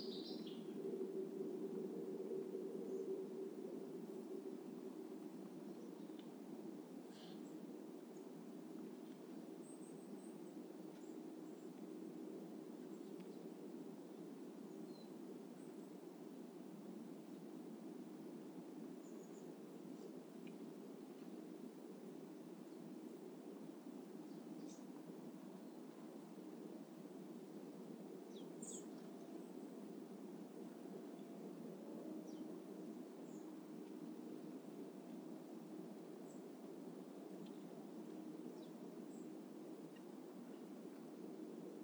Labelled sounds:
Marsh Tit (Poecile palustris)